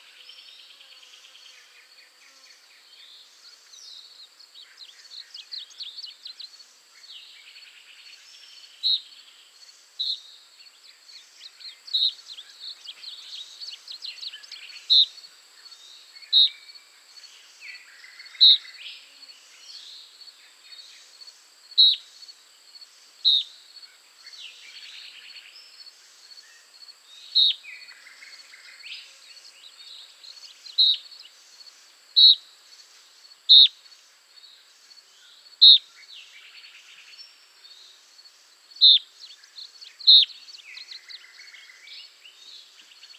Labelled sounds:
Canyon Wren (Catherpes mexicanus)
- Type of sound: call